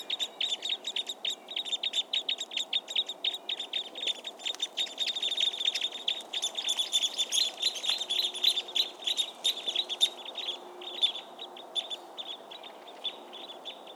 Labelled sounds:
Parrot Crossbill (Loxia pytyopsittacus)
- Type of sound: call, flight call
- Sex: female, male
- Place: Hörnefors, Umeå, Västerbottens län, Sweden
- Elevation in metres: 10
- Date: 2018-10-16 08:00